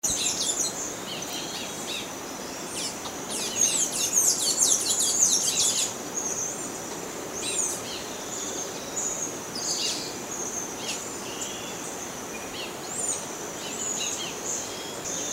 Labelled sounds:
Blue-grey Tanager (Thraupis episcopus)
- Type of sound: song
- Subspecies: cana
- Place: Country Inn & Suites, Panama City, Panama
- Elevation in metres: 5
- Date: 2009-01-16